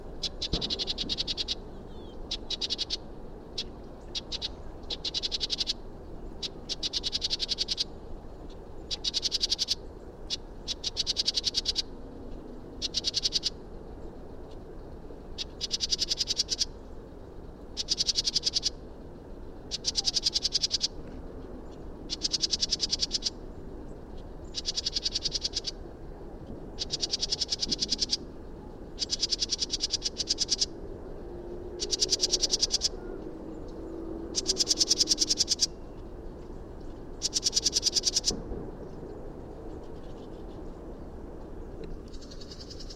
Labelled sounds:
House Wren (Troglodytes aedon)
- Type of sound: alarm call
- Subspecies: aedon
- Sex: female
- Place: Mx, Distrito Federal, Xochimilco, Mexico
- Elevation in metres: 2200
- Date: 2015-11-14 11:30